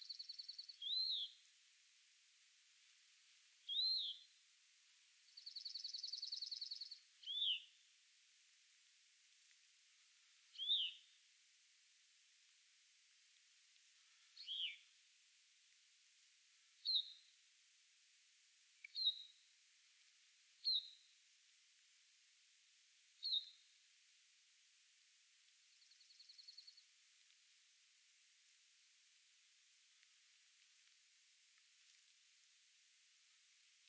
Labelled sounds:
Bicknell's Thrush (Catharus bicknelli)
- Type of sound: call
- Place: Sandy River, Franklin County, Maine, United States
- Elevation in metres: 1200
- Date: 2016-06-04 12:30
- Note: Neighboring bird to the song recorded in XC320295 Recorded on iPhone 5 using EIM-001 microphone and RODE Rec app. Imported to Audacity with minor trim to High Pass Filter to 2000Hz with a rolloff of 24dB. Slight noise reduction to eliminate the steady wind noise. Bicknell's Thrush (2 of 2) were in the saddle between summit with pond and the actual summit. It was mostly quiet when I arrived but several White Throated Sparrows started to sing and were shortly overshot by the Thrushes. Initial recording was to capture this, when I moved closer they switched to this Vee-aah call . Bird was sitting in the scrub brush to the south of the trail closer to the peak with the pond than the singer linked above. This bird never showed itself. Sang for a brief period while I was over with the first bird then switched to this call when I approached